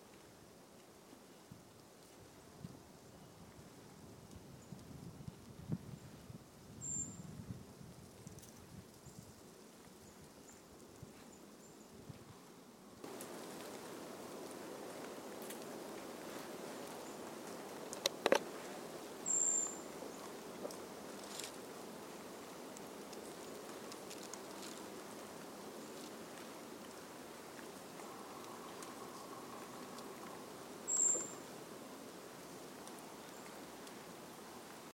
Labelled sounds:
Brown Creeper (Certhia americana)
- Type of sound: call